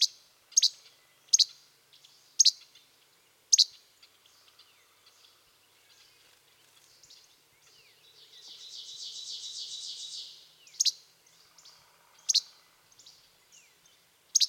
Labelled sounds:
Least Flycatcher (Empidonax minimus)